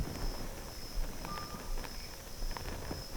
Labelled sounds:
Grey Tinamou (Tinamus tao)
- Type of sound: call
- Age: adult
- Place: Estreito, Maranhão Fazenda Monte pio, Brazil
- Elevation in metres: 240
- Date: 2023-07-08 16:39
- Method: in the hand